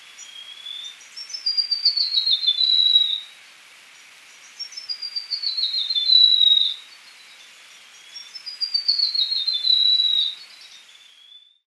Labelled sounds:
Russet-crowned Warbler (Myiothlypis coronata)
- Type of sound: song